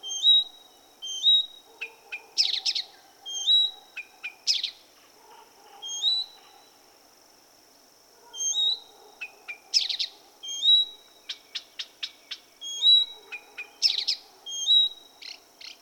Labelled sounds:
Blyth's Reed Warbler (Acrocephalus dumetorum)